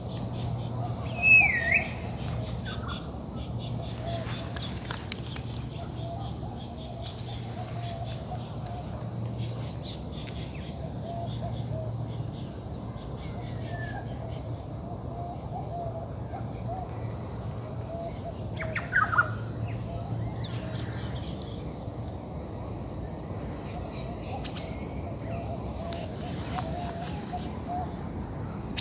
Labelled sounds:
Green Oriole (Oriolus flavocinctus)
- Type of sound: song
- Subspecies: flavocinctus
- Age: adult
- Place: Charles Darwin University, Darwin Municipality, Northern Territory, Australia
- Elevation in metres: 10
- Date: 2021-04-29 07:10